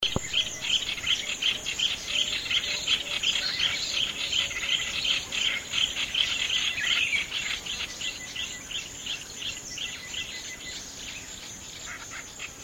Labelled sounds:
Yellow-breasted Apalis (Apalis flavida)
- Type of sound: song
- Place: Brindavan River Camp, Zambezi River, Zambia
- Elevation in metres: 360
- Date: 2012-12-30 18:00
- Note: Common